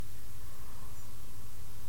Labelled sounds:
Spotted Flycatcher (Muscicapa striata)
- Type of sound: flight call, nocturnal flight call
- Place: Great Britain (near Hunmanby), North Yorkshire, England, United Kingdom
- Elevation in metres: 60
- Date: 2020-05-25 03:05